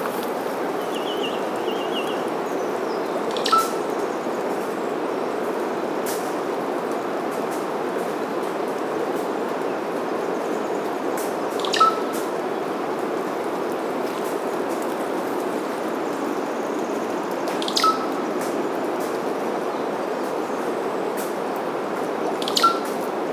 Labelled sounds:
Russet-backed Oropendola (Psarocolius angustifrons)
- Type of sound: call